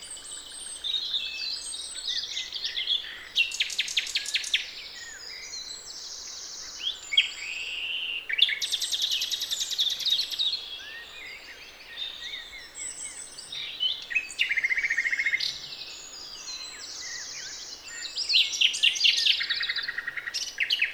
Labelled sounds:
Common Nightingale (Luscinia megarhynchos)
- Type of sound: song